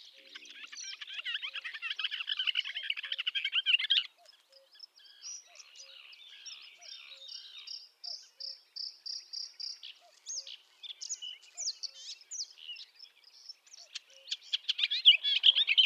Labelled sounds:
Booted Warbler (Iduna caligata)
- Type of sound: song